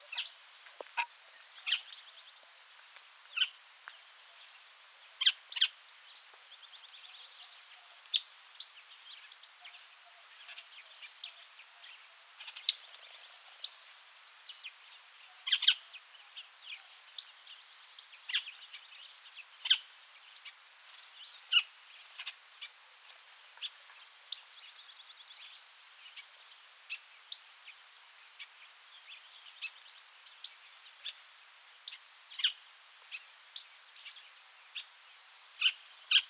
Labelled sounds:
Grey Silky-flycatcher (Ptiliogonys cinereus)
- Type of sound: call
- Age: adult
- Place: Tepenahuac Milpa Alta, Mexico
- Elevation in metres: 2600
- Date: 2020-09-13 07:30